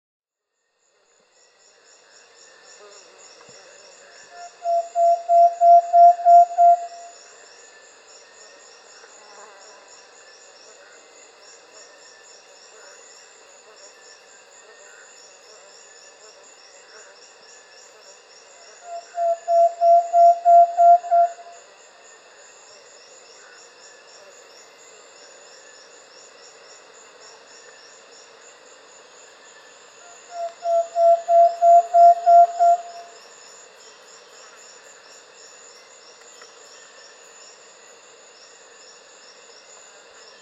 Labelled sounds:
Thrush-like Antpitta (Myrmothera campanisona)
- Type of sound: song
- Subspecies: campanisona
- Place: Brownsberg, Brokopondo, Suriname
- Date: 2014-03-17 17:00